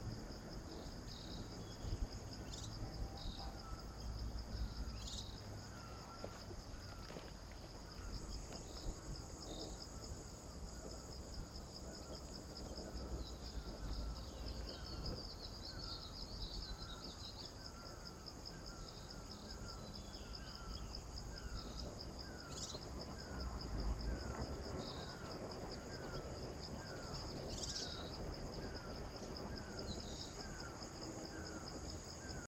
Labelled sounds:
Black-chinned Yuhina (Yuhina nigrimenta)
- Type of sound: call